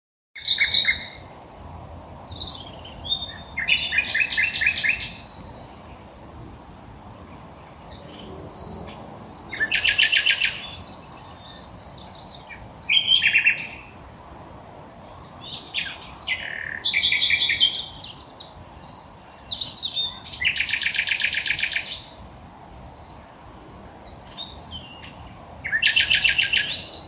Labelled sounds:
Common Nightingale (Luscinia megarhynchos)
- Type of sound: song
- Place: Arrondissement Antwerpen (near Borsbeek), Antwerpen, Vlaams Gewest, Belgium
- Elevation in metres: 10
- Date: 2021-06-06 22:24